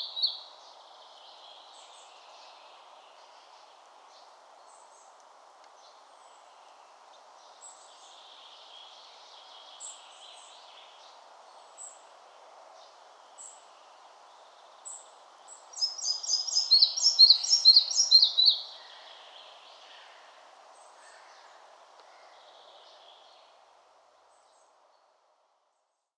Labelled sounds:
Red-breasted Flycatcher (Ficedula parva)
- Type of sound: song